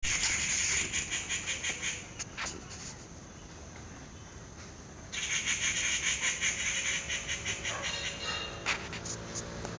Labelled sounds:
Rufous Treepie (Dendrocitta vagabunda)
- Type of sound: call
- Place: Porvorim, Bardez (near Penha de França), North Goa, Goa, India
- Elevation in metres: 15
- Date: 2016-01-31 06:22